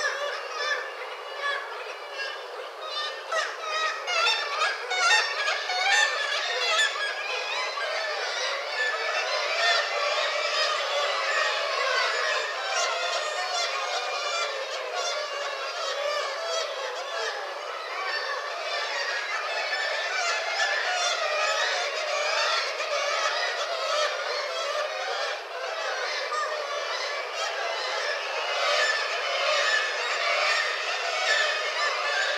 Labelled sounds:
Black-legged Kittiwake (Rissa tridactyla)